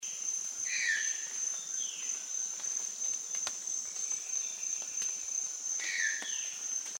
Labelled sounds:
Channel-billed Toucan (Ramphastos vitellinus)
- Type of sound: call
- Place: Finca El Progreso - Vd El Danubio; Solano, Caquetá, Colombia
- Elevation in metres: 200
- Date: 2020-12-12 07:00